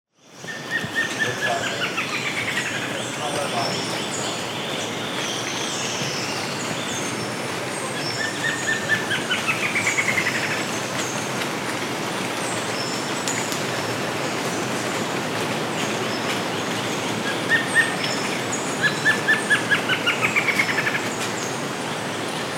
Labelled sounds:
Plain Antvireo (Dysithamnus mentalis)
- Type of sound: song
- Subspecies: oberi
- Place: Gilpen Track, Eastern Tobago, Trinidad & Tobago
- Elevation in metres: 420
- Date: 2019-02-23 13:00
- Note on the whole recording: Song in response to playback from a pair about 5-7m up in midstory of humid primary forest along Main Ridge